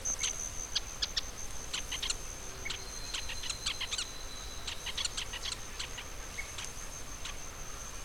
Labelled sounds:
Stripe-headed Sparrow (Peucaea ruficauda)
- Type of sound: song
- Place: Playa de Oro Road, Colima, Mexico
- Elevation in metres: 0
- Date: 2002-03-28 10:00
- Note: ID certainty 100%. (Archiv. tape 143 side A track 49 seq. A)